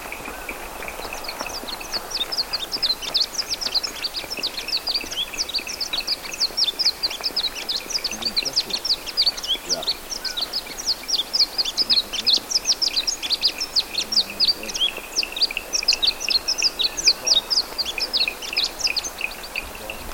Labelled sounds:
Spectacled Whitestart (Myioborus melanocephalus)
- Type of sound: song
- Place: Celendín, Cajamarca, Peru
- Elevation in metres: 2700
- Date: 2014-05-17 09:30